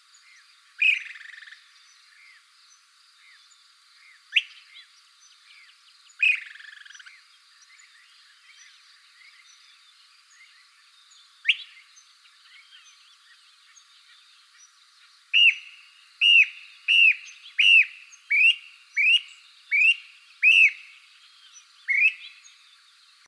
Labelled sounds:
Brown-crested Flycatcher (Myiarchus tyrannulus)
- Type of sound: call